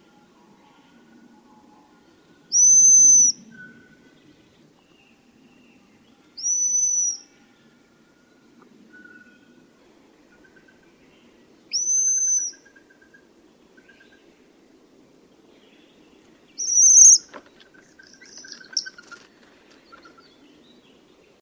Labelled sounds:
Eurasian Pygmy Owl (Glaucidium passerinum)